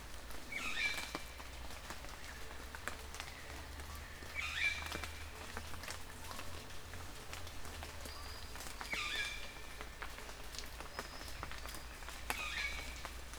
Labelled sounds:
Velvet-mantled Drongo (Dicrurus modestus)
- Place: Kibale, Kamwenge, Western Region, Uganda
- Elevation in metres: 1200
- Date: 2023-05-06 06:30